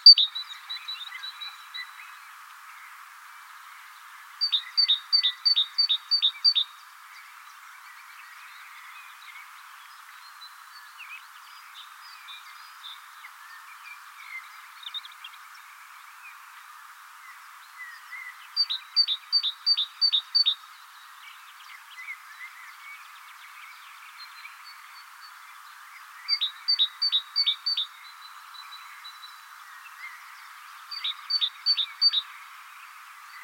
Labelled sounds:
Great Tit (Parus major)
- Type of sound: song